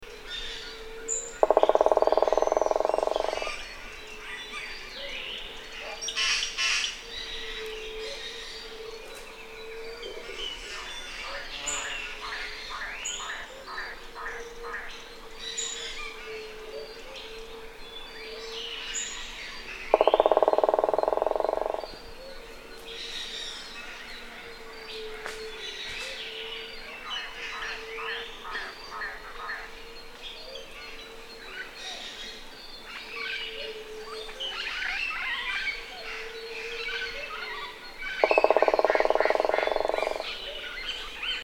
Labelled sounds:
Lineated Woodpecker (Dryocopus lineatus)
- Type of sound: drumming
- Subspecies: scapularis
- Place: La Bajada, San Blas, Nayarit, Mexico
- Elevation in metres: 280
- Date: 2015-04-08 06:59